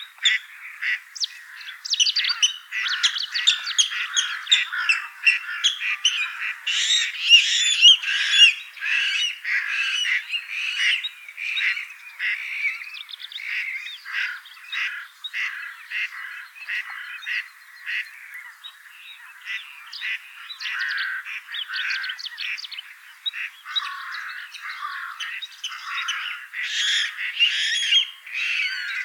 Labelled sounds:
Water Rail (Rallus aquaticus)